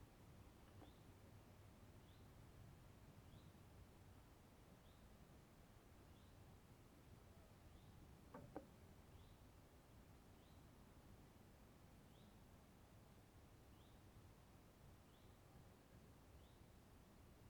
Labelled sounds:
Common Chiffchaff (Phylloscopus collybita)
- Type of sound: call